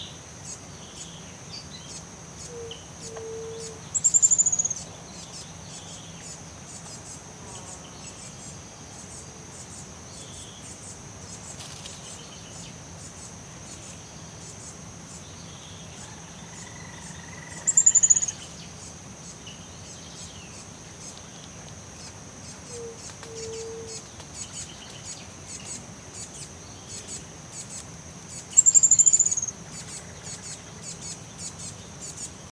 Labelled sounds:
White-barred Piculet (Picumnus cirratus)
- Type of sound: song
- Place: Victoria, Entre Ríos, Argentina
- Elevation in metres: 10
- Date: 2017-12-07 09:30